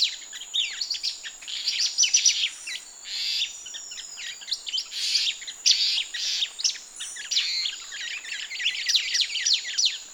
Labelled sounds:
Dot-winged Antwren (Microrhopias quixensis)
- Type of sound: call